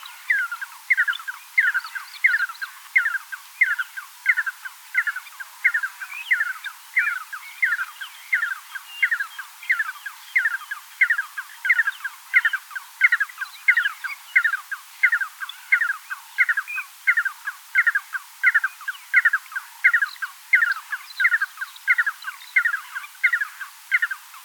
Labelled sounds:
Red-and-yellow Barbet (Trachyphonus erythrocephalus)
- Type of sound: song
- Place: Ngorongoro, Arusha Region, Tanzania
- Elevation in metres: 1500
- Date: 2018-06-11 07:30